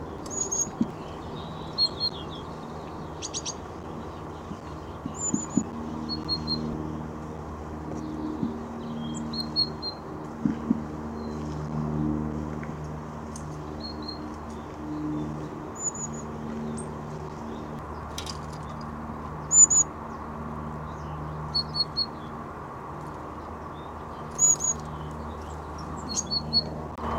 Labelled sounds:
Great Tit (Parus major)
- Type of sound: call
- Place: Arrondissement de Saintes (near Port-d'Envaux), Charente-Maritime, Nouvelle-Aquitaine, France
- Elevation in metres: 0
- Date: 2022-04-09 15:30